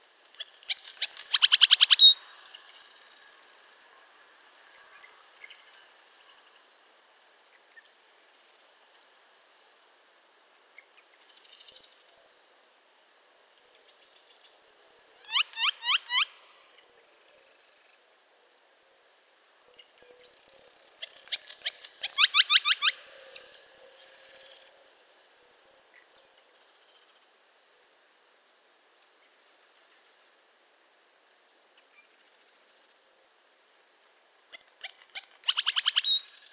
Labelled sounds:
Great-tailed Grackle (Quiscalus mexicanus)